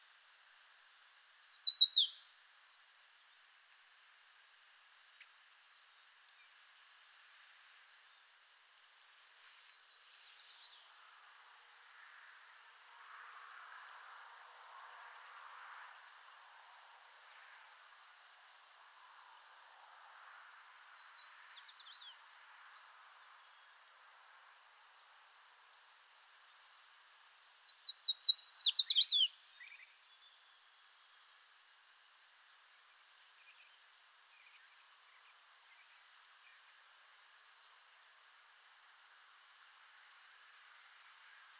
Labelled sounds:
Mangrove Warbler (Setophaga petechia)
- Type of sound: song
- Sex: male
- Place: Puerto Ceiba, Paraíso, Tabasco, Mexico
- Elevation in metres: 0
- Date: 2023-06-18 06:31